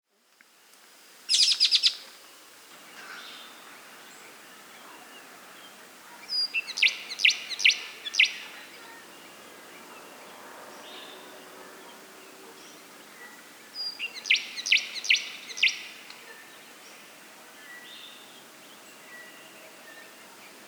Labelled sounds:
Common Square-tailed Drongo (Dicrurus ludwigii)
- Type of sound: song
- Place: Dlinza Forest Nature Reserve, Kwazulu-Natal, South Africa
- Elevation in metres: 550
- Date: 2016-04-08 08:30
- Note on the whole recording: Two clips of the same bird stitched together. You'll hear my son exclaiming somewhere in there